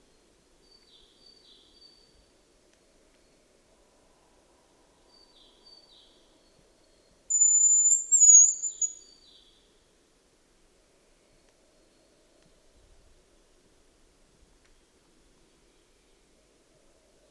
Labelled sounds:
Hazel Grouse (Tetrastes bonasia)
- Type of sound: song
- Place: Heby Municipality, Uppsala län, Sweden
- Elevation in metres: 70
- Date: 2021-03-03 08:30